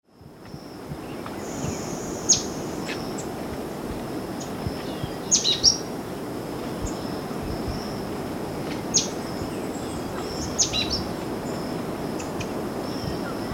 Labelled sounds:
Orange-bellied Euphonia (Euphonia xanthogaster)
- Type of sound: call
- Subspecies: chocoensis
- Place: Carchi: Chilma, Ecuador
- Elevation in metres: 2105
- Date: 2002-03-07 15:10